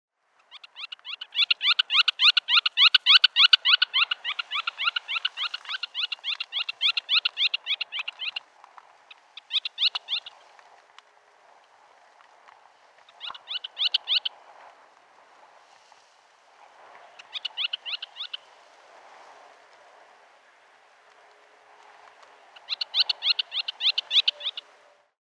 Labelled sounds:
Common Miner (Geositta cunicularia)
- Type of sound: song
- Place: Pali Aike road, San Gregorio region, XII región, Chile
- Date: 2018-12-12 16:00